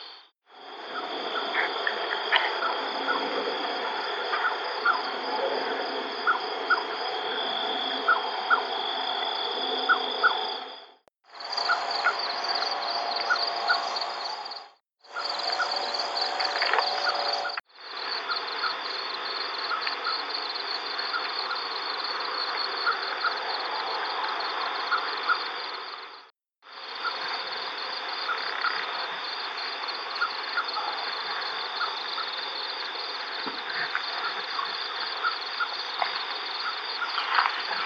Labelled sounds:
Nubian Nightjar (Caprimulgus nubicus)
- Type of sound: song